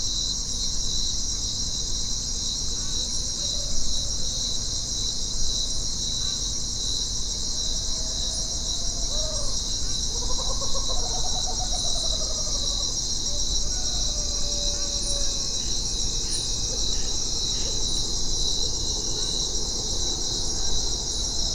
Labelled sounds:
Pacific Screech Owl (Megascops cooperi)
- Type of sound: song